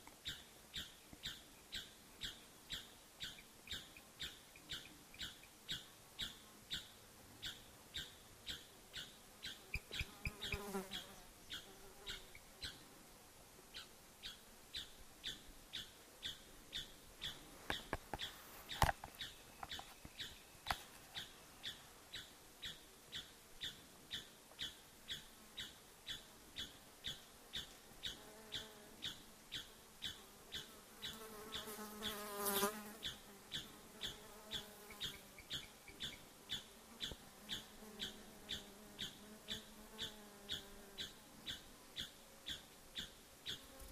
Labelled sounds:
Neblina Tapaculo (Scytalopus altirostris)
- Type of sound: song